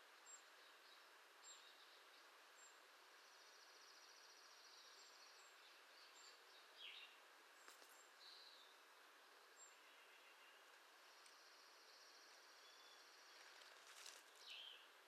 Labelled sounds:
Eared Quetzal (Euptilotis neoxenus)